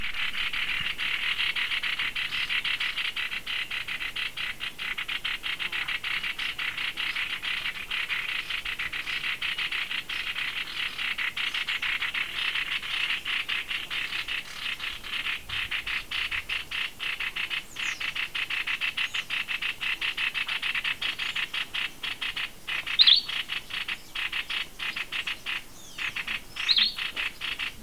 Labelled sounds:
Terrestrial Brownbul (Phyllastrephus terrestris)
- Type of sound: call
- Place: Grahamstown, Western District, Eastern Cape, South Africa
- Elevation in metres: 480
- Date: 2015-02-11 10:30